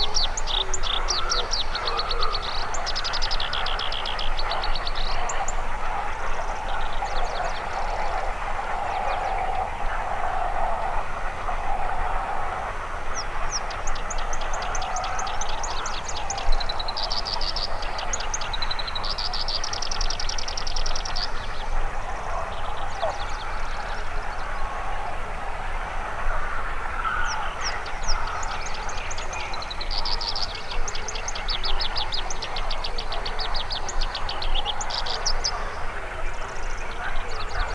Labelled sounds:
Black-browed Reed Warbler (Acrocephalus bistrigiceps)
- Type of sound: song